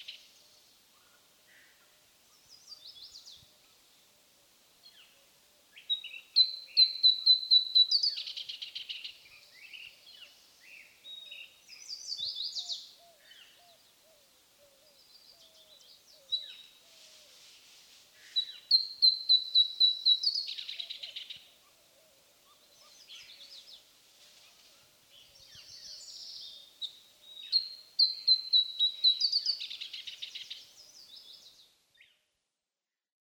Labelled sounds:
Abert's Towhee (Melozone aberti)
- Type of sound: song